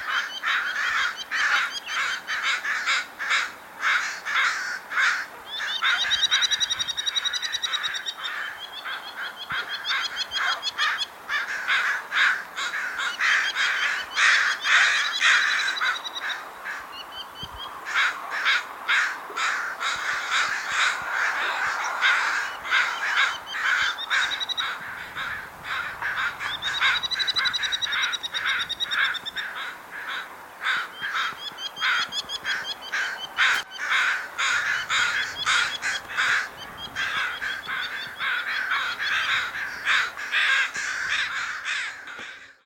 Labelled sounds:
Merlin (Falco columbarius)
- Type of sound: alarm call